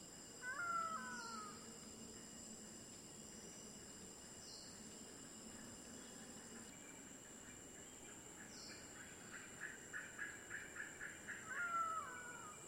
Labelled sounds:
Congo Serpent Eagle (Circaetus spectabilis)
- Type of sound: call
- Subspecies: spectabilis
- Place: Parc National du Banco, Ivory Coast
- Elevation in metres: 30
- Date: 2015-12-13 10:00